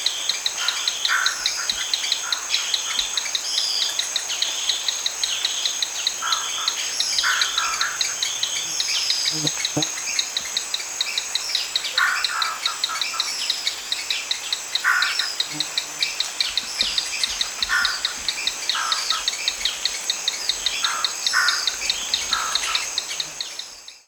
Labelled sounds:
Band-tailed Antshrike (Thamnophilus melanothorax)
- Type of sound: alarm call